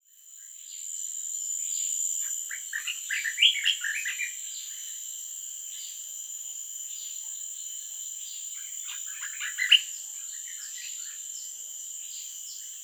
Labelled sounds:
Olive-winged Bulbul (Pycnonotus plumosus)
- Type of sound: song
- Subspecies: plumosus
- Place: Sungai Melayu (near Danga Bay), Johor, Malaysia
- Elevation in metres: 0
- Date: 2024-03-23 10:00